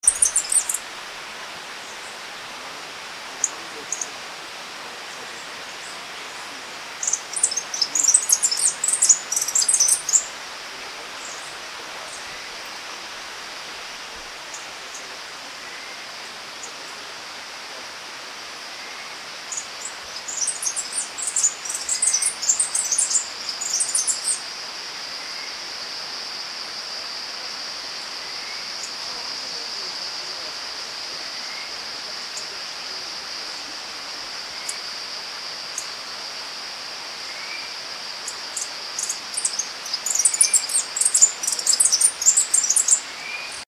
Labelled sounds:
Black-eared Warbler (Basileuterus melanotis)
- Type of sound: song
- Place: Bosque de Paz Biological Reserve, Costa Rica
- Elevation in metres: 500
- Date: 2012-07-09
- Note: close to a river